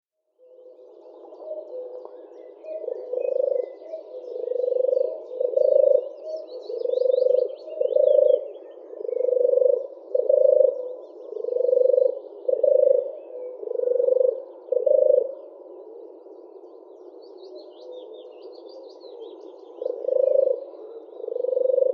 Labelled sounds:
European Turtle Dove (Streptopelia turtur)
- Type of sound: song
- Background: Fitis)
- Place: Waharday, Luxembourg, Belgium
- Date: 2007-05-13 07:30